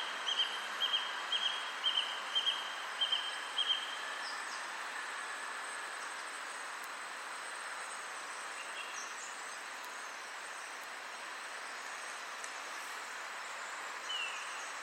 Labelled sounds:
Song Thrush (Turdus philomelos)
- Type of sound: song